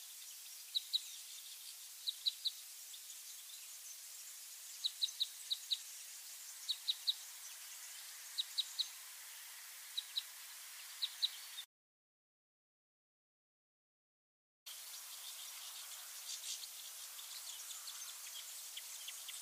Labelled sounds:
Red Crossbill (Loxia curvirostra)